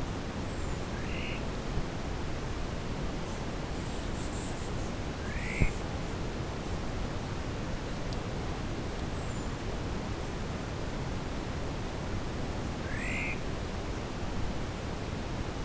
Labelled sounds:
Ruddy-capped Nightingale-Thrush (Catharus frantzii)
- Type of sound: song